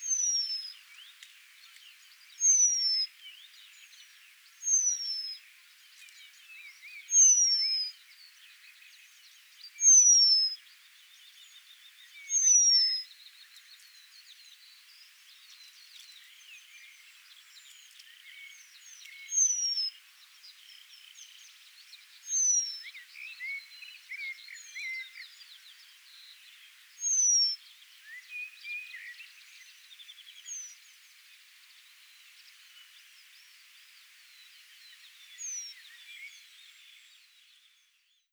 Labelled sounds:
Eurasian Penduline Tit (Remiz pendulinus)
- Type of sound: song